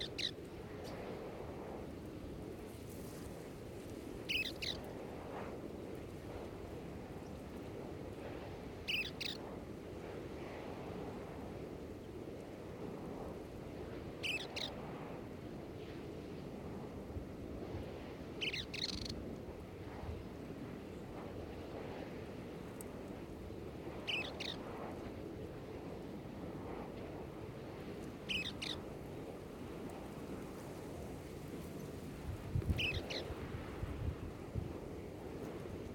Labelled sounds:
Lesser Wagtail-Tyrant (Stigmatura napensis)
- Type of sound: call